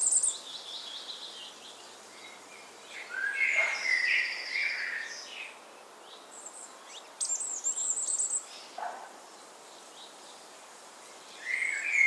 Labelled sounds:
Common Firecrest (Regulus ignicapilla)
- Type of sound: song